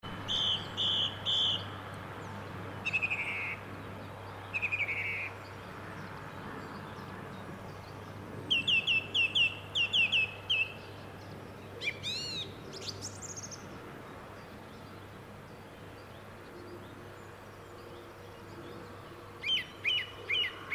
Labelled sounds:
Song Thrush (Turdus philomelos)
- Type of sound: song
- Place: Le Mont Saint-Michel, France
- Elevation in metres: 0
- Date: 2011-05-02 7:00